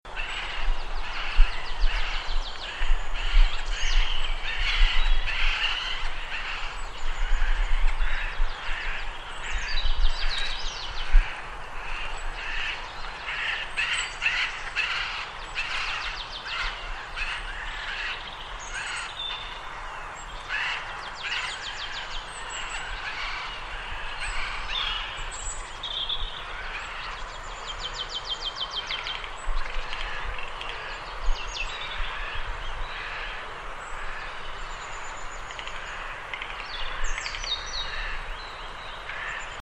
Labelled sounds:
Eurasian Jay (Garrulus glandarius)
- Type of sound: call, disputing
- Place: Königstuhl Heidelberg, Germany
- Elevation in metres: 350
- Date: 2016-03-26 11:38